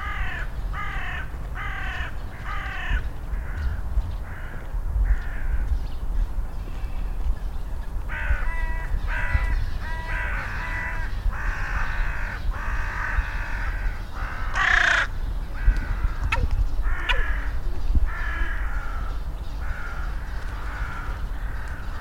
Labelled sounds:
Carrion Crow (Corvus corone)
- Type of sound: call